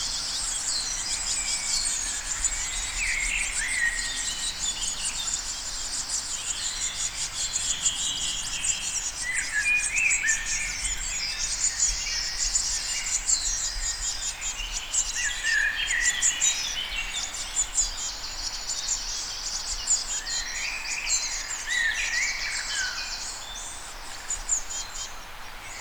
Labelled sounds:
Eurasian Blue Tit (Cyanistes caeruleus)
- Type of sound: begging call